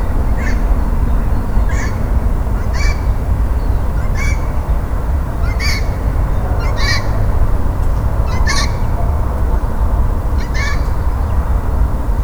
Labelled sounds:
Eurasian Jay (Garrulus glandarius)
- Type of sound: call
- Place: Dziki Park Angielski na Gocławiu (near Warszawa), Warszawa, Mazowieckie, Poland
- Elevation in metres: 80
- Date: 2024-03-24 07:30
- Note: Morning recording, town park